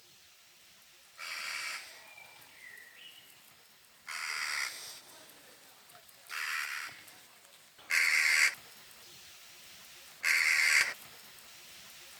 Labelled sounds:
Western Jackdaw (Coloeus monedula)
- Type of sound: alarm call
- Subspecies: spermologus
- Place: Arnhem, Arnhem, Gelderland, Netherlands
- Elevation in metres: 10
- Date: 2016-06-07 20:00
- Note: alarming because of a chick nearby a dog